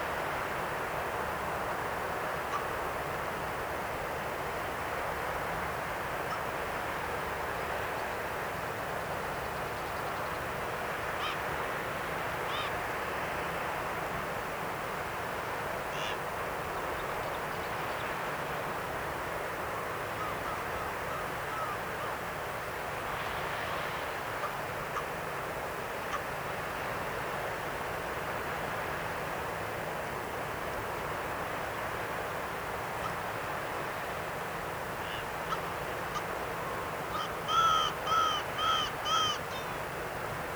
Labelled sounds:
Slender-billed Gull (Chroicocephalus genei)